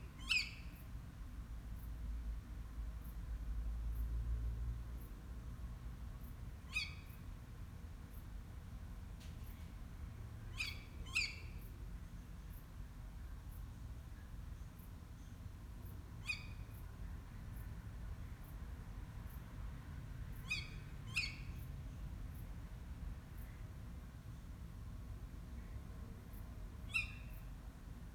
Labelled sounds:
Tawny Owl (Strix aluco)
- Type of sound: alarm call